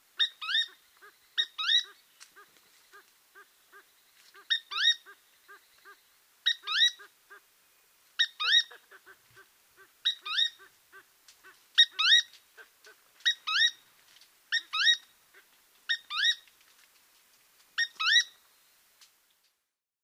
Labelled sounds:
Rufous Spinetail (Synallaxis unirufa)
- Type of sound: song